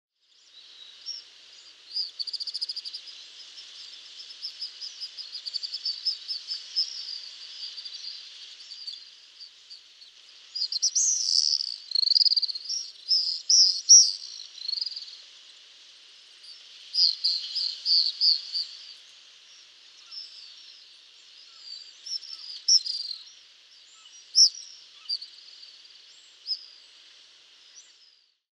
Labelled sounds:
Pacific Swift (Apus pacificus)
- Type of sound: call
- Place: Kiritappu area, Hokkaido, Japan
- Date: 2015-06-03 10:00
- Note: Near colony on cliff facing ocean